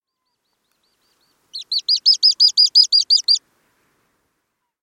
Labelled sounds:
Little Stint (Calidris minuta)
- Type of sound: song
- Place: Tana kommune, Finnmark, Norway
- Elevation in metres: 0
- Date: 2017-06-23 17:00